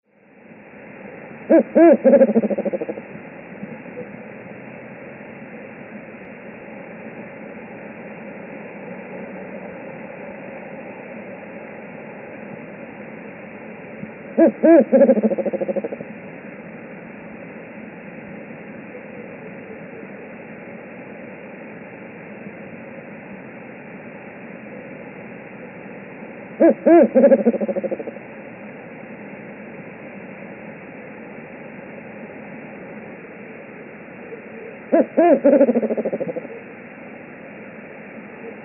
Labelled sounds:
Lesser Horned Owl (Bubo magellanicus)
- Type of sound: song
- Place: PN Lago Puelo, Chubut, Argentina